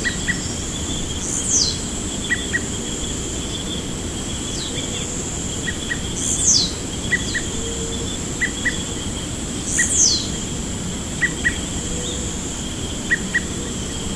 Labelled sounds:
Northern White-fringed Antwren (Formicivora intermedia)